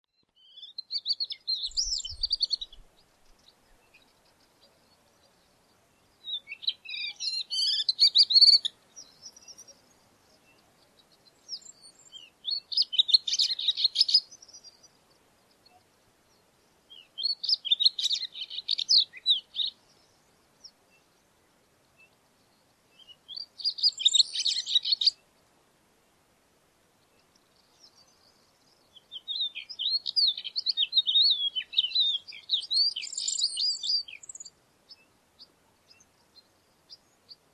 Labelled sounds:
Thekla's Lark (Galerida theklae)
- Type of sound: song
- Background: Sylvia melanocephala (calls); Emberiza calandra (song); Ficedula hypoleuca (calls)
- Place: Sagres, Vila do Bispo Municipality, Faro District, Portugal
- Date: 2014-09-26 09:00
- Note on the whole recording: Dry area with low bushes and trees. Song from c. 4 m agl, while perched in top of tree during whole recording